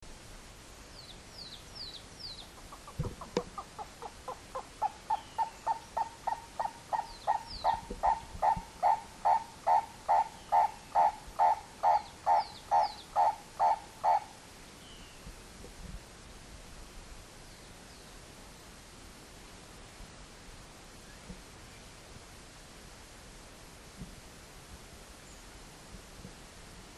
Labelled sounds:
Purple-crested Turaco (Gallirex porphyreolophus)
- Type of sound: call
- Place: Emali-Garabani Hills, Kenya
- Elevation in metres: 1400
- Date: 2011-01-25 09:00